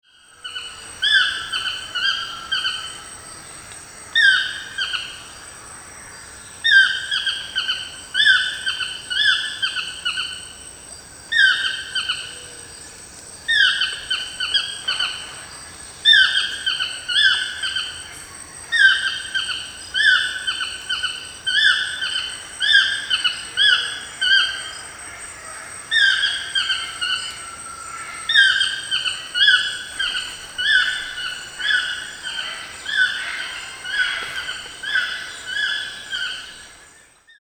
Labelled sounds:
Yellow-throated Toucan (Ramphastos ambiguus)
- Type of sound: call
- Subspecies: swainsonii
- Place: Barro Colorado Island, Colon province, Panama
- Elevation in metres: 150
- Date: 2014-07-23 07:30